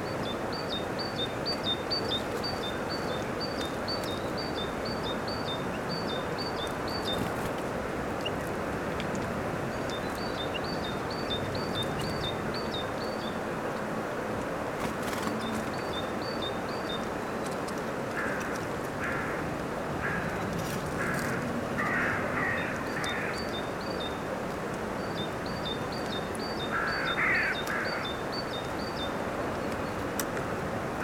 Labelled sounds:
Great Tit (Parus major)
- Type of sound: song